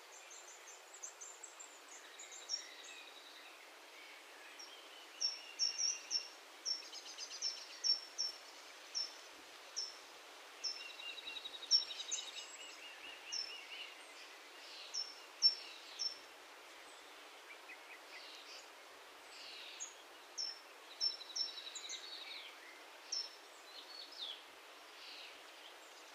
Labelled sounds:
Short-toed Treecreeper (Certhia brachydactyla)